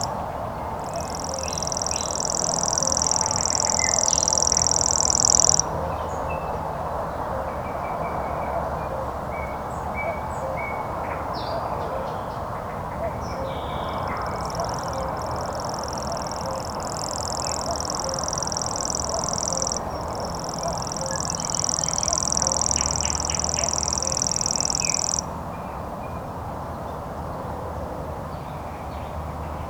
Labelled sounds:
Common Grasshopper Warbler (Locustella naevia)
- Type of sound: song